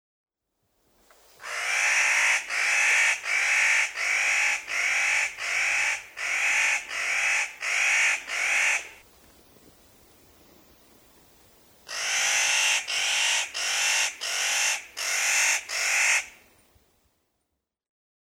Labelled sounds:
Spotted Nutcracker (Nucifraga caryocatactes)
- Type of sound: call
- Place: Høsbjør, Ringsaker, County of Hedmark, Norway
- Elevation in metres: 150
- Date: 2017-08-23 12:00